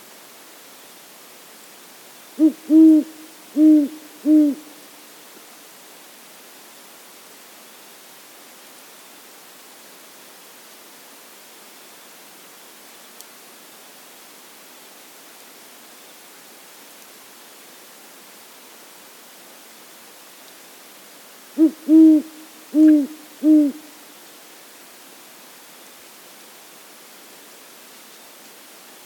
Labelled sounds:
Great Horned Owl (Bubo virginianus)
- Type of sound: song
- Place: Glendora Ridge Motorway, San Gabriel Mountains, Los Angeles County, California, United States
- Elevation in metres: 750
- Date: 2020-04-18 20:37
- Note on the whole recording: Possibly a male-female duet, although the frequency of the hoots from each bird are only slightly different, so this might have been a territorial dispute instead between two males. The two birds stayed at least several tens of meters from each other throughout the interaction. Equipment: Sony PCM-M10 and a Sennheiser ME67